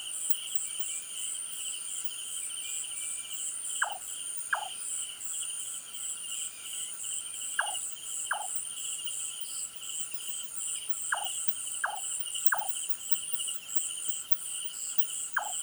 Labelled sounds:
Large-tailed Nightjar (Caprimulgus macrurus)
- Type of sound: song